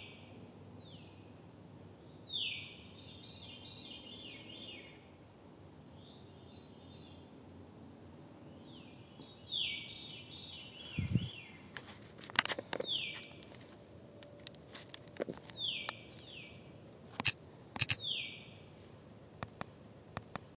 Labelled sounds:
Veery (Catharus fuscescens)